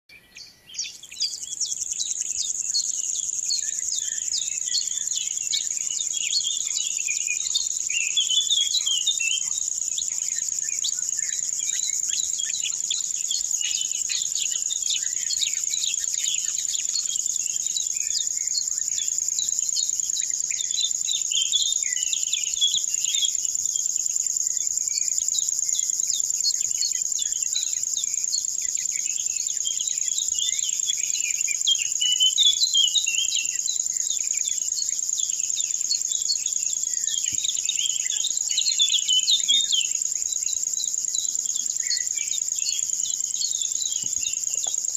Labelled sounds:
River Warbler (Locustella fluviatilis)
- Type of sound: song
- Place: Brandenburg (near Heidesee), Brandenburg, Germany
- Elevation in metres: 40
- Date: 2017-06-08 04:25